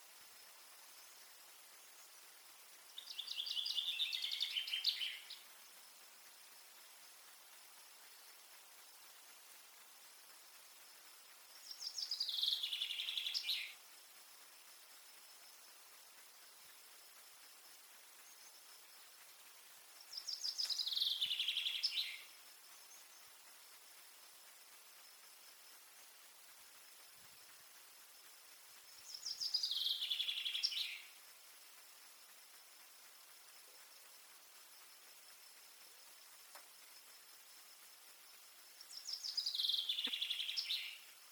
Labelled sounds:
Common Chaffinch (Fringilla coelebs)
- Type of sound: song